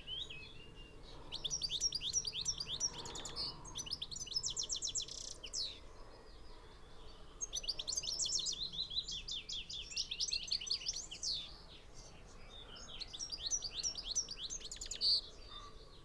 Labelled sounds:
European Goldfinch (Carduelis carduelis)
- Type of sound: song